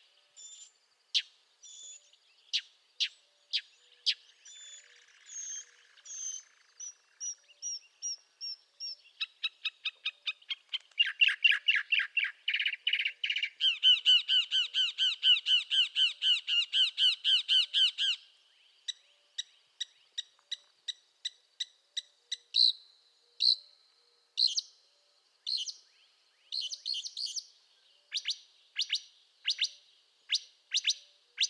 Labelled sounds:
Northern Mockingbird (Mimus polyglottos)